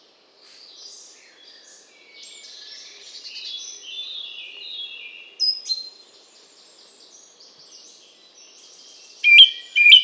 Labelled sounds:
Song Thrush (Turdus philomelos)